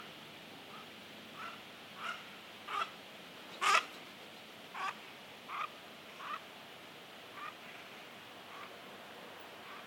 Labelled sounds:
Mandarin Duck (Aix galericulata)
- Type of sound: flight call, nocturnal flight call
- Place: Goeree-Overflakkee (near Ooltgensplaat), Goeree-Overflakkee, Zuid-Holland, Netherlands
- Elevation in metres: 0
- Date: 2020-04-24 21:36